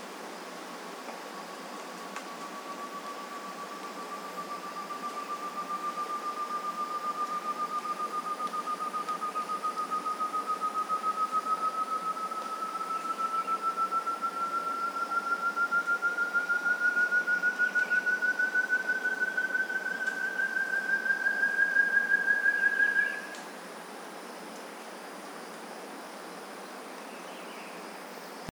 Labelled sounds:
Cryptic Antthrush (Chamaeza meruloides)
- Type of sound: song